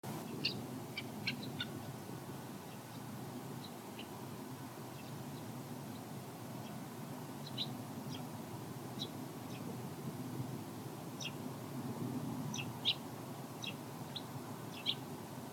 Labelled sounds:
Eurasian Tree Sparrow (Passer montanus)
- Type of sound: call, song
- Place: Augsburg, Siebenbrunn, wagu.wis, Germany
- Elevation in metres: 500
- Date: 2017-04-22 10:00